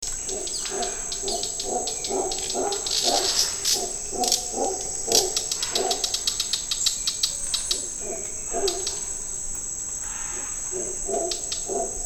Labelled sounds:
Green Kingfisher (Chloroceryle americana)
- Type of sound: alarm call
- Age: adult
- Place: Barrigones, Provincia de Puntarenas, Costa Rica
- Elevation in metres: 40
- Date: 2016-01-07 06:30
- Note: Two birds in creek behind the Danta Corcovado Lodge. Mantled Howler Monkeys- Alouatta palliata, in background